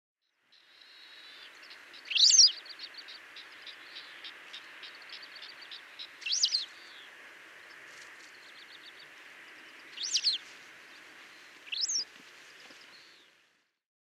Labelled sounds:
White Wagtail (Motacilla alba)
- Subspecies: lugens